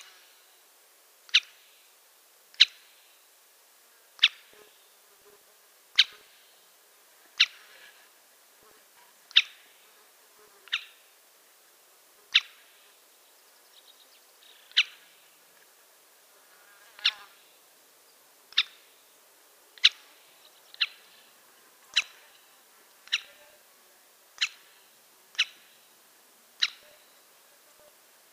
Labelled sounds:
California Thrasher (Toxostoma redivivum)
- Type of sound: call